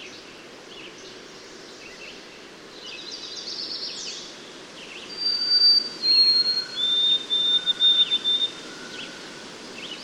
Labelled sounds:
White-throated Sparrow (Zonotrichia albicollis)
- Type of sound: song